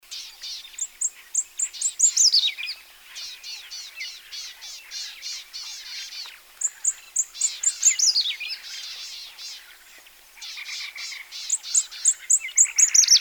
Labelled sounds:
Pink-breasted Lark (Calendulauda poecilosterna)
- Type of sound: song
- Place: Buffalo Springs NP, Kenya
- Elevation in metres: 900
- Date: 2018-11-16 07:30